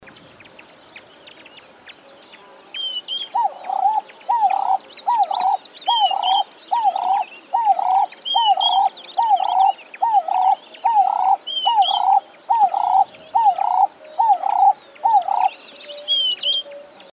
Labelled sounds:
Ring-necked Dove (Streptopelia capicola)
- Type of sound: song
- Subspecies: tropica
- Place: Tsavo West National Park, Taita-Taveta County, Kenya
- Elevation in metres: 900
- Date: 2018-12-09 10:50